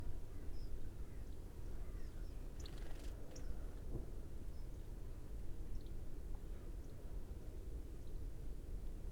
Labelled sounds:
Yellowhammer (Emberiza citrinella)
- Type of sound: call, flight call
- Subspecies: citrinella
- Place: Ryedale District, (near Helperthorpe), North Yorkshire, England, United Kingdom
- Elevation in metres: 80
- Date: 2020-02-04 08:19